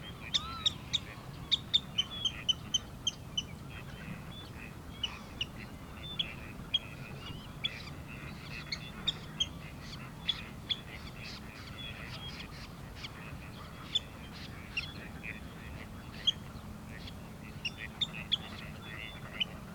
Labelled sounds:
Water Rail (Rallus aquaticus)
- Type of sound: call
- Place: Vorpommern-Greifswald (near Mesekenhagen), Mecklenburg-Vorpommern, Germany
- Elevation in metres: 0
- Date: 2019-09-24 07:49